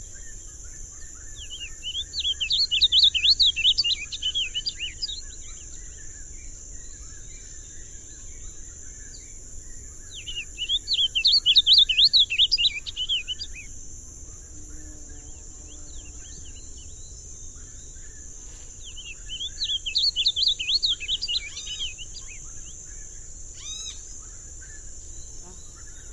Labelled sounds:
Grey-crowned Yellowthroat (Geothlypis poliocephala)
- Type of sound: song
- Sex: male
- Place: Minatitlán, Minatitlán, Veracruz, Mexico
- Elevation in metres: 10
- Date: 2015-07-02 08:30